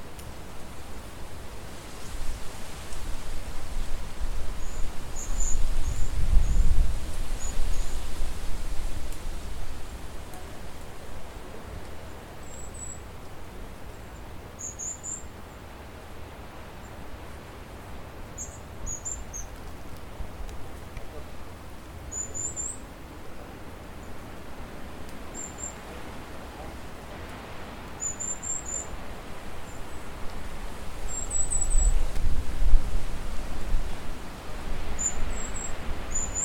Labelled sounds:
Common Firecrest (Regulus ignicapilla)